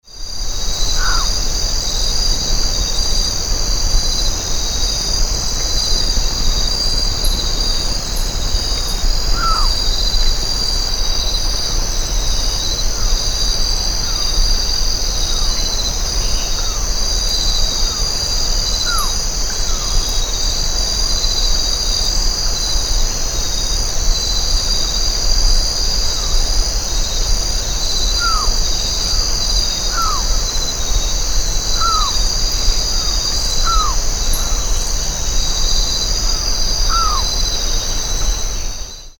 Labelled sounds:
Pauraque (Nyctidromus albicollis)
- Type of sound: call?
- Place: Amazonia Lodge, Alto Madre de Dios, Peru
- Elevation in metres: 550
- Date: 2008-11-03 4:30
- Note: Interesting call from a female